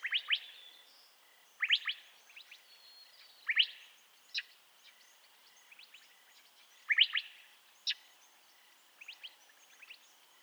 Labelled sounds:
Curve-billed Thrasher (Toxostoma curvirostre)
- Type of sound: call